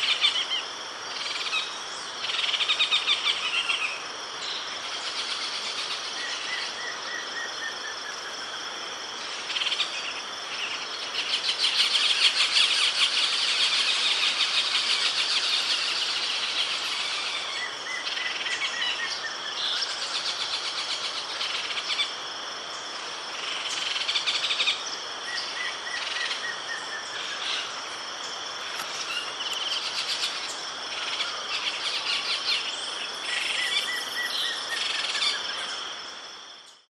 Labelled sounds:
Yellow-tufted Woodpecker (Melanerpes cruentatus)
- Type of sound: song